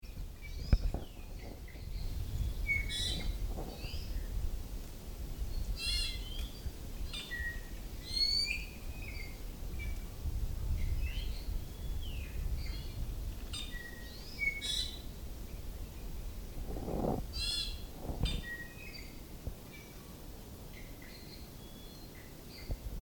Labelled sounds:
Iiwi (Drepanis coccinea)
- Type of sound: call, song
- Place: Puʻu ʻŌʻō trail, Hawaii County, Hawaii, United States
- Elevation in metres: 1700
- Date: 2019-01-21 11:37
- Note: I did not modify this recording. It was recorded along the Puʻu ʻŌʻō trail, near a very large koa on the edge of a kīpuka. There were at least two ʻiʻiwi calling to one another in the canopy. At least one ʻiʻiwi was an adult, but I did not sight the other bird. It was a sunny day and there were ʻōhiʻa blooming nearby. I have never heard the high pitched "mee-eep" call at (0:09) and (0:18) before